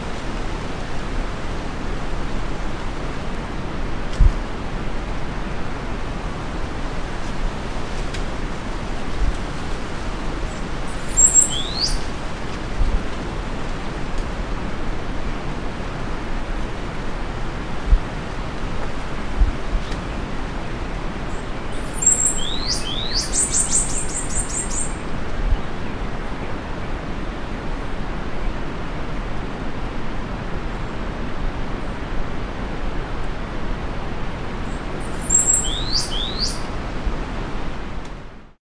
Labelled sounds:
Slate-colored Seedeater (Sporophila schistacea)
- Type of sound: song